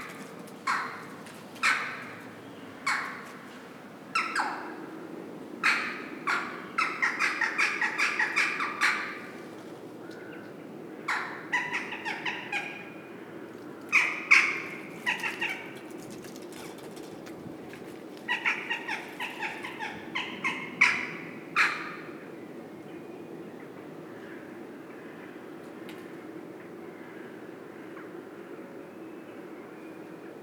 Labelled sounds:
Western Jackdaw (Coloeus monedula)
- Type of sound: call